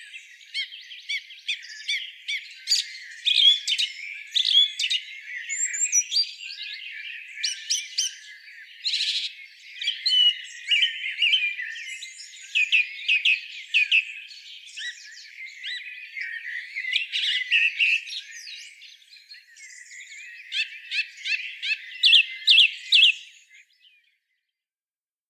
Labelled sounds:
Song Thrush (Turdus philomelos)
- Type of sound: song